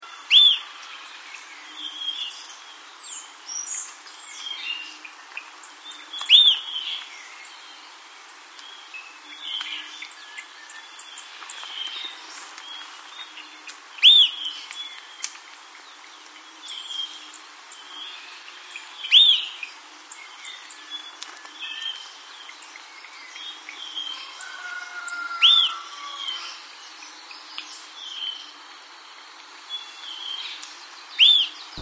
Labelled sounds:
Sierran Elaenia (Elaenia pallatangae)
- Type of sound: call
- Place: Corani high, Cochabamba, Bolivia
- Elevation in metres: 2600
- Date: 1997-10-05